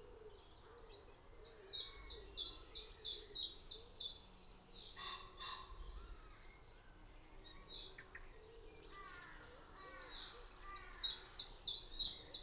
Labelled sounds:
Common Chiffchaff (Phylloscopus collybita)
- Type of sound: song